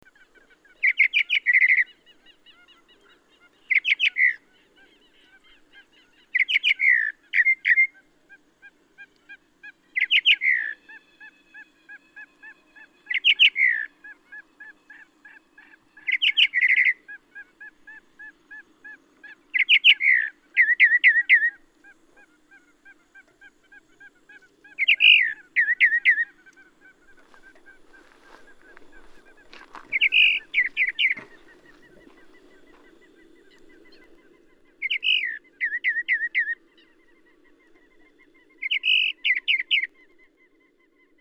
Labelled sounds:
Tropical Mockingbird (Mimus gilvus)
- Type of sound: song
- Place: Munoz, Apure, Venezuela
- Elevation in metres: 80
- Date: 2009-02-24 16:00